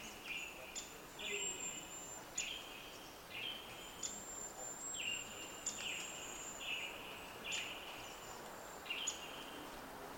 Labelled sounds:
Western Tanager (Piranga ludoviciana)
- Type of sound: song